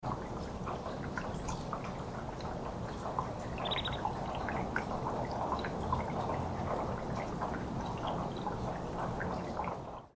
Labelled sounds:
Snow Bunting (Plectrophenax nivalis)
- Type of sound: nocturnal flight call
- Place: Pihlajamäki, Helsinki, Uusimaa, Finland
- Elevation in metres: 40
- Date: 2022-04-08 00:42